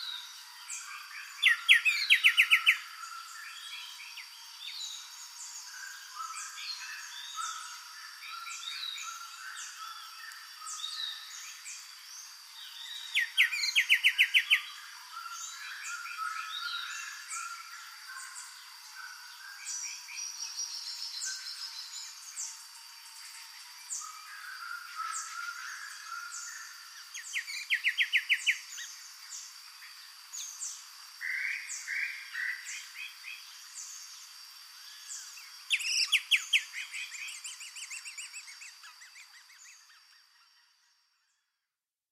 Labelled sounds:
White-winged Becard (Pachyramphus polychopterus)
- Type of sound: song
- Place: Reserva Ecológica de Guapi Açu (REGUA), RJ, Brazil
- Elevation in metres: 30
- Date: 2015-11-01 06:45